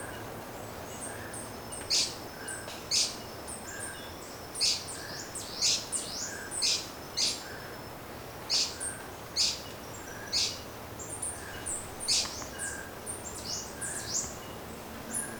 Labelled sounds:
White-whiskered Hermit (Phaethornis yaruqui)
- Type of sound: song